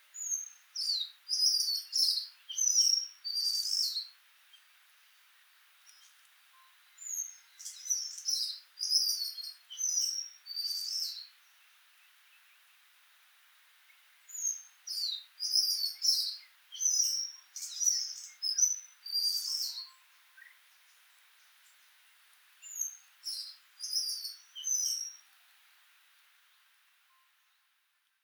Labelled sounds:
White-gorgeted Flycatcher (Anthipes monileger)
- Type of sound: song